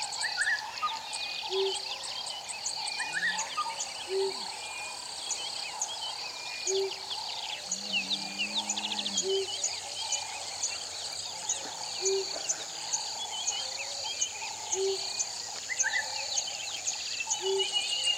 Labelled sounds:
Streaky-breasted Flufftail (Sarothrura boehmi)
- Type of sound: song